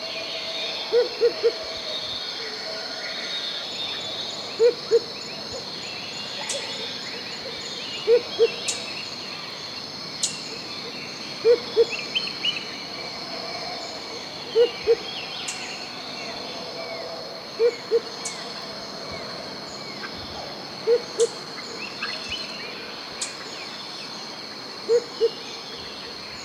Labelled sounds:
Lesson's Motmot (Momotus lessonii)
- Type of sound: song
- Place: Palenque ruins, Chiapas, Mexico
- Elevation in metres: 50
- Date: 2003-04-08 06:30
- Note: ID certainty 100%. (Archiv. tape 162 side A track 26 seq. A)